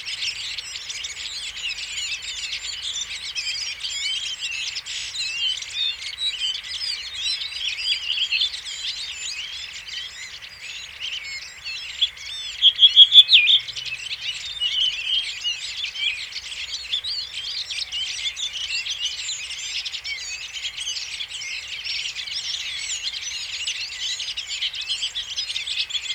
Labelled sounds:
Redwing (Turdus iliacus)